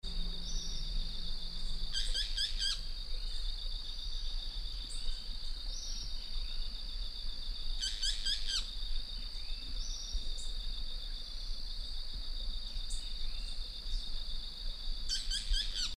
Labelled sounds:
Boat-billed Flycatcher (Megarynchus pitangua)
- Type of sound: song
- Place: Santa Teresa Espírito Santo, Brazil
- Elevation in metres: 0
- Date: 2008-01-12 01:30